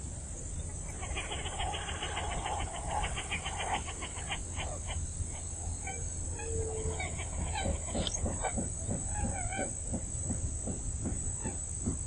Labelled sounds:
Pied-billed Grebe (Podilymbus podiceps)
- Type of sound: song
- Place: Nueve Hespérides-Departamento de Salto, Uruguay
- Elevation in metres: 20
- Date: 2017-08-17 12:00